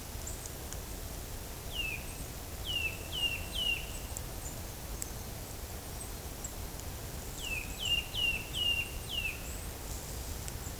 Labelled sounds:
Eurasian Nuthatch (Sitta europaea)
- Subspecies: caesia
- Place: Meissen (near Radeburg), Saxony, Germany
- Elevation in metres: 180
- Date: 2022-01-16 09:44